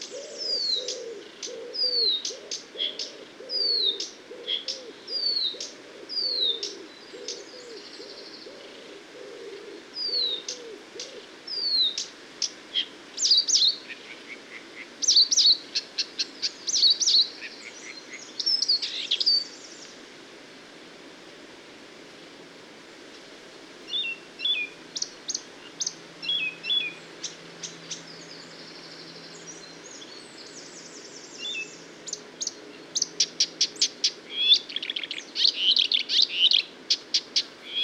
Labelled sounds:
Blyth's Reed Warbler (Acrocephalus dumetorum)
- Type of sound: song